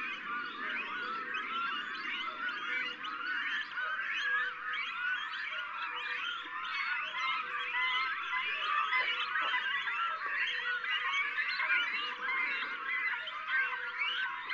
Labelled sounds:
Great Cormorant (Phalacrocorax carbo)